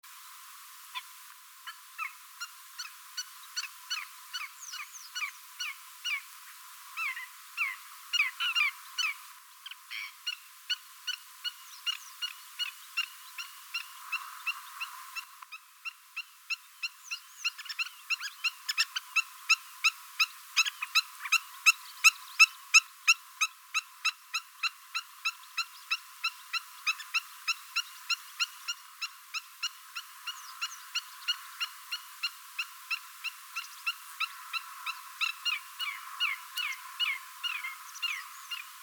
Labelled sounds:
Black-winged Stilt (Himantopus himantopus)
- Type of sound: alarm call
- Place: Kazaly District, Kyzylorda Province, Kazakhstan
- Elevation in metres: 90
- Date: 2014-05-16 06:00